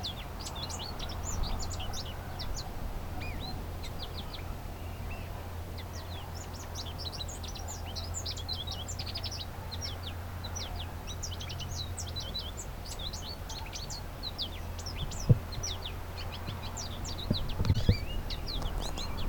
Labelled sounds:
American Goldfinch (Spinus tristis)